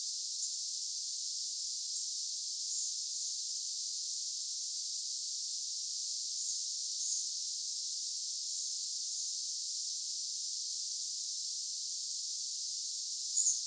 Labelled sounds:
Hawfinch (Coccothraustes coccothraustes)
- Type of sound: call